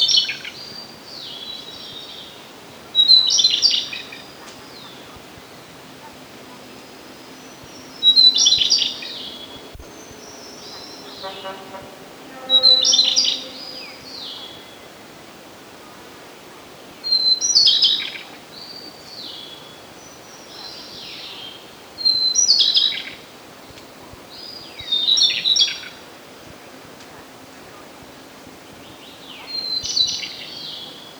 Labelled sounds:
Taiwan Shortwing (Brachypteryx goodfellowi)
- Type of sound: song